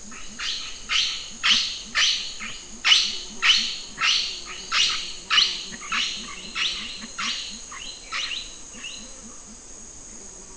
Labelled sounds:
Blue-headed Parrot (Pionus menstruus)
- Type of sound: call
- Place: Cristalino Jungle Lodge, MT, Brazil
- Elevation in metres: 260
- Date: 2018-09-01 09:30